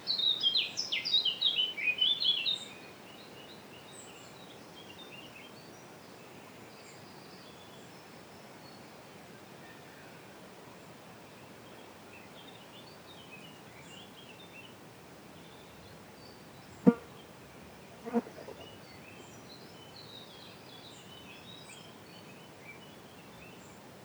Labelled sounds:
Spotted Flycatcher (Muscicapa striata)
- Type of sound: call